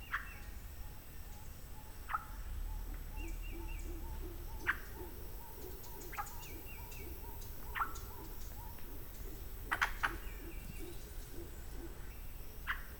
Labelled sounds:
Chestnut-headed Oropendola (Psarocolius wagleri)